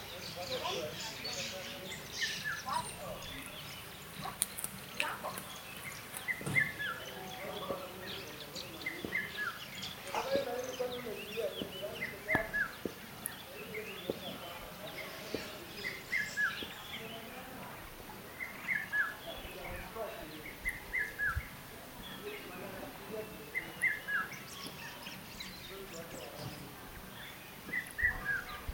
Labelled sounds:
Red-chested Cuckoo (Cuculus solitarius)
- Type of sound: call
- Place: Lake Baringo, Kenya
- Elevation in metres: 970
- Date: 2023-04-09 16:00